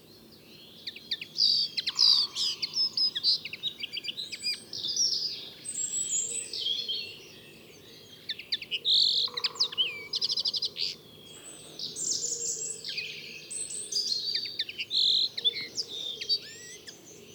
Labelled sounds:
Common Linnet (Linaria cannabina)
- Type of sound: song